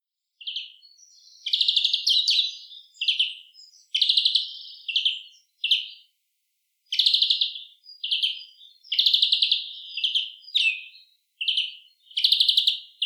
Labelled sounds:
European Greenfinch (Chloris chloris)
- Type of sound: song
- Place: Essen-Werden, Ruhrgebiet, Nordrhein-Westfalen, Germany
- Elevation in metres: 90
- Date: 2016-02-28 07:14